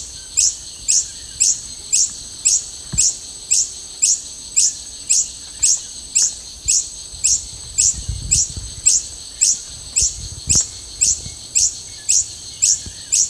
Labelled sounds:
Long-billed Hermit (Phaethornis longirostris)
- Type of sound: song